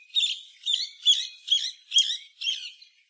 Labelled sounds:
Boat-billed Flycatcher (Megarynchus pitangua)
- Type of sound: call
- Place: Museu de Biologia Professor Mello Leitão, Santa Teresa, Espírito Santo, Brazil
- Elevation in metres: 650
- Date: 2015-10-04 13:00